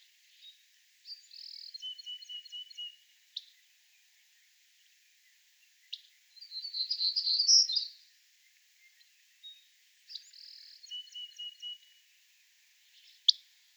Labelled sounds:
Black-throated Grey Warbler (Setophaga nigrescens)
- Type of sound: song